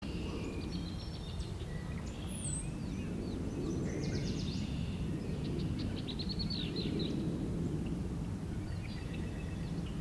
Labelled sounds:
Brown-headed Cowbird (Molothrus ater)
- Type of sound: call
- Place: Glen Cove, Nassau, New York, United States
- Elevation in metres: 0
- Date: 2015-05-03 10:00